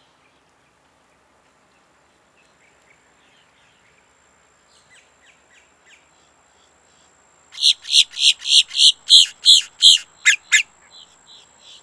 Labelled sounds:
Boat-tailed Grackle (Quiscalus major)
- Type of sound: song